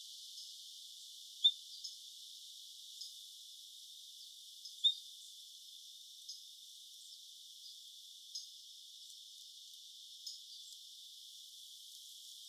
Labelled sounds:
Abert's Towhee (Melozone aberti)
- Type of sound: call